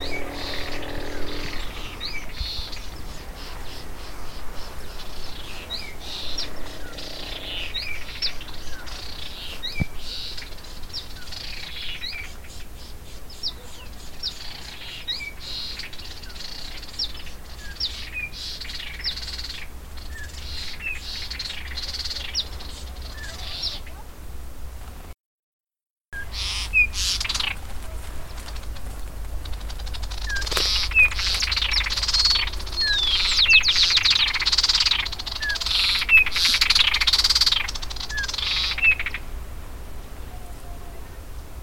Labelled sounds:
Apolinar's Wren (Cistothorus apolinari)
- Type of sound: song
- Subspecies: apolinari
- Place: Vereda Suse, Aquitania, Lago de Tota (5.495, -72.948) - Aquitania, Boyacá, Colombia
- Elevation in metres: 3015
- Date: 2020-03-15 08:30